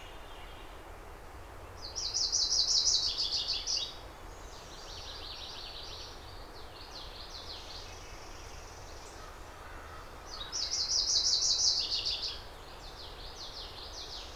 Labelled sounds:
MacGillivray's Warbler (Geothlypis tolmiei)
- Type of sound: song